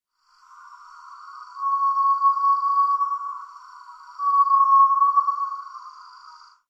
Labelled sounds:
White-throated Tinamou (Tinamus guttatus)
- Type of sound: song
- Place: Pantiacolla Lodge, Madre de Dios, Peru
- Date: 2009-07-28 11:00
- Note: ID certainty 100%. (Archiv. tape 546 side A track 14 seq. A)